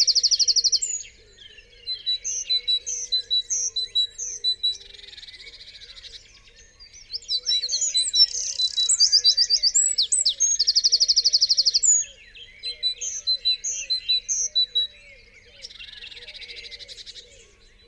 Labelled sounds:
Eurasian Wren (Troglodytes troglodytes)
- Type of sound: song